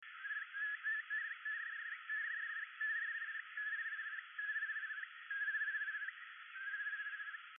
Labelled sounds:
Eurasian Curlew (Numenius arquata)
- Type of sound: song
- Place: Lommel, Limburg, Vlaams Gewest, Belgium
- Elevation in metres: 50
- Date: 2017-04-08 02:00